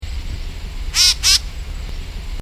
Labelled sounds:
Ashy Woodswallow (Artamus fuscus)
- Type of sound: call
- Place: Khao Yai National Park, Nakhon Ratchasima, Thailand
- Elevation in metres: 780
- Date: 2002-04-17